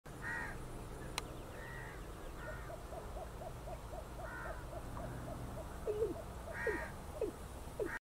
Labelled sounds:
Cinnamon Bittern (Ixobrychus cinnamomeus)
- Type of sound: song
- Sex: male
- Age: adult
- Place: Sekinchan, Selangor, Malaysia
- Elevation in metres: 10
- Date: 2021-05-01 18:00